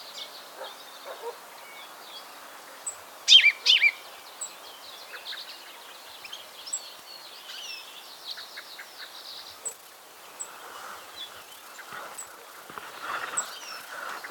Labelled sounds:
Common Chaffinch (Fringilla coelebs)
- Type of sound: call